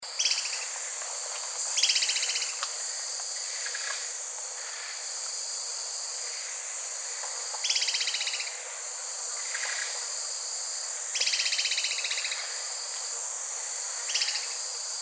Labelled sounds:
Banded Antbird (Dichrozona cincta)
- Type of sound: call
- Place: Providencia Trail, Parque Nacional Yasuni, Orellana, Ecuador
- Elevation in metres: 250
- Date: 2009-07-05 12:40
- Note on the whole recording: Natural calls, possibly in an interaction between two individuals. The vocalizaing bird was perched about 1m up on small log in understory of terra firme forest